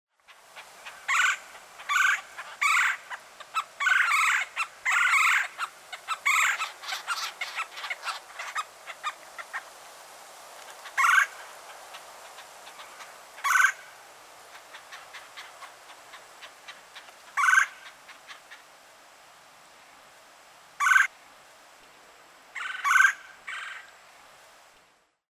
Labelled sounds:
Red-bellied Woodpecker (Melanerpes carolinus)
- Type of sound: call
- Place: Flamingo Campground, Everglades National Park, Florida, United States
- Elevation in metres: 0
- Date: 2014-05-24 17:23
- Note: pair interacting, more in background calling around a dozen Red-bellied Woodpeckers are interacting in a particular tree, in campground with scattered trees